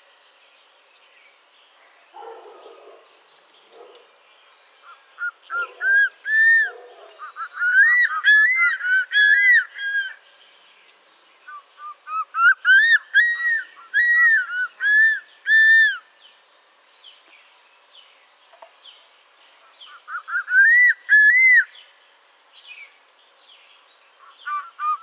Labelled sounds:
Crested Serpent Eagle (Spilornis cheela)
- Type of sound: flight call